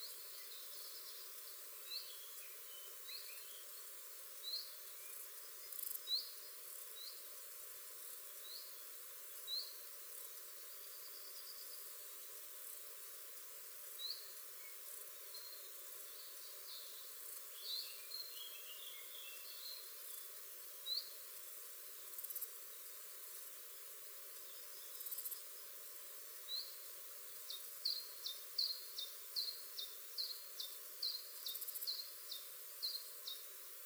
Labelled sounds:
Common Chiffchaff (Phylloscopus collybita)